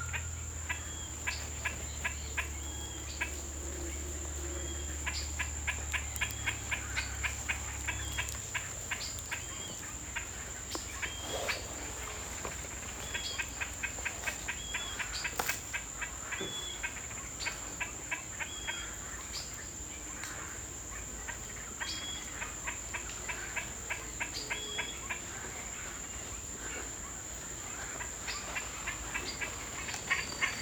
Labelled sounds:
Henna-capped Foliage-gleaner (Clibanornis rectirostris)
- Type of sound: call